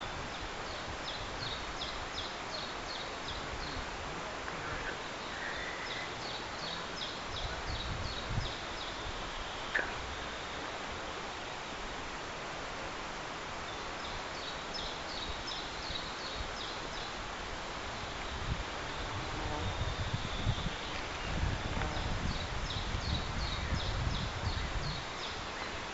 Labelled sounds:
Common Chiffchaff (Phylloscopus collybita)
- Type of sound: song
- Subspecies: abietinus
- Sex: male
- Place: Zavolzhe, Russian Federation
- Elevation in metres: 120
- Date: 2010-05-16